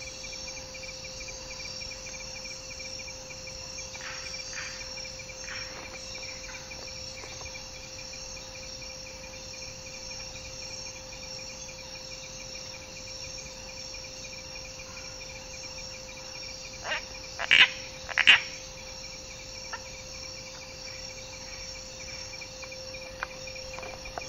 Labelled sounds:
Osteocephalus oophagus